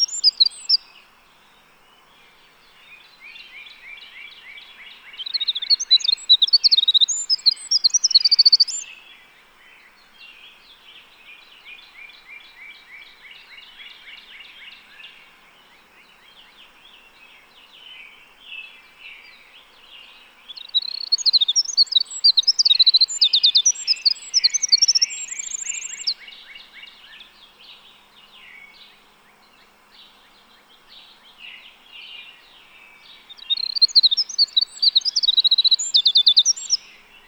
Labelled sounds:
Winter Wren (Troglodytes hiemalis)
- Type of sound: song